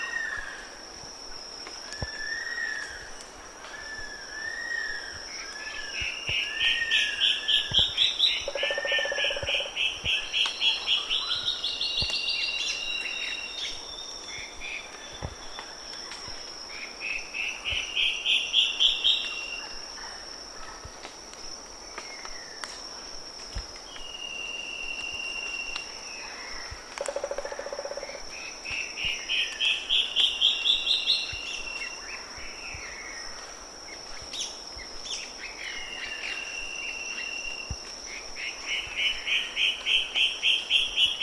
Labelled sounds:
Saturnine Antshrike (Thamnomanes saturninus)
- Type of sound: song